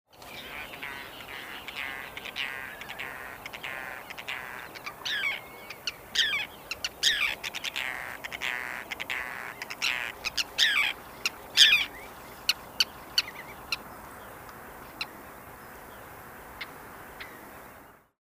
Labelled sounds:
Forster's Tern (Sterna forsteri)
- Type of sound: flight call
- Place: J Street Marina, Chula Vista, San Diego Co, California, United States
- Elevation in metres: 0
- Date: 2020-05-27 06:53
- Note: tandem flight display (close side-by-side flight)